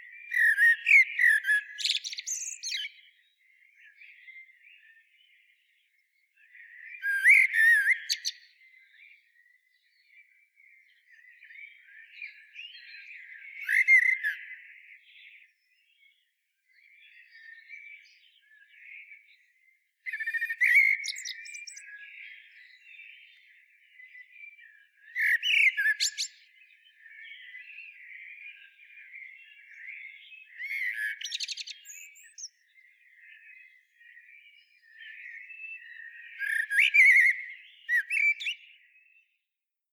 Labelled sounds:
Common Blackbird (Turdus merula)
- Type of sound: song